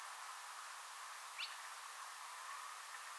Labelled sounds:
Spotted Crake (Porzana porzana)
- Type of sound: nocturnal flight call
- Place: Otegem, Belgium
- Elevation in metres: 30
- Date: 2024-04-07 01:29